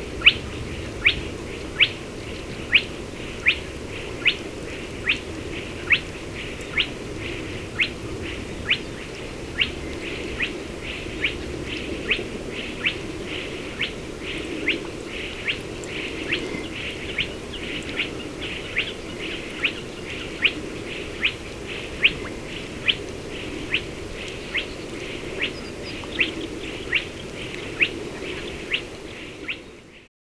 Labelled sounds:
Spotted Crake (Porzana porzana)
- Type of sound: song